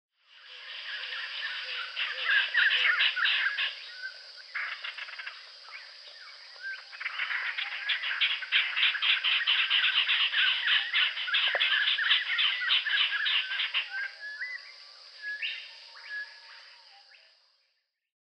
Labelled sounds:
Cabanis's Greenbul (Phyllastrephus cabanisi)
- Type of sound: call
- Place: Mavunda forest north of Nyundu, North-western province, Zambia
- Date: 2019-09-24 07:00